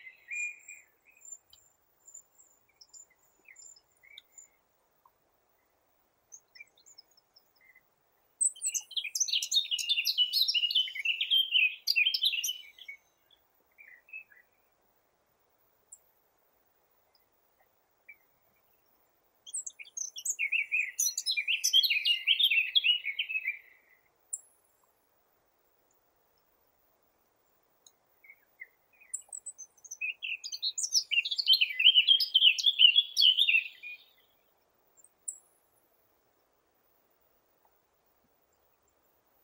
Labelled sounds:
Eurasian Blackcap (Sylvia atricapilla)
- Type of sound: song